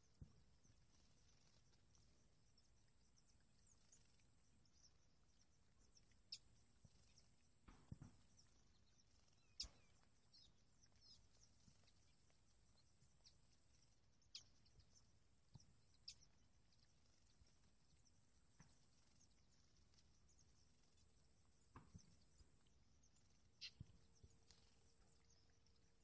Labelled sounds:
Black-headed Weaver (Ploceus melanocephalus)